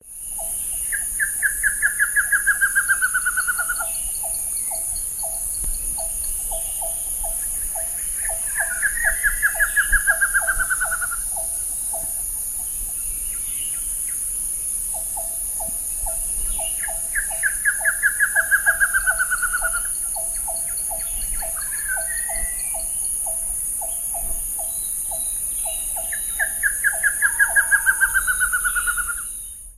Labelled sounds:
Scarlet-rumped Trogon (Harpactes duvaucelii)
- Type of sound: song
- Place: Krung Ching, Nakorn Sritammarat, Thailand
- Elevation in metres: 300
- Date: 2014-03-25 08:30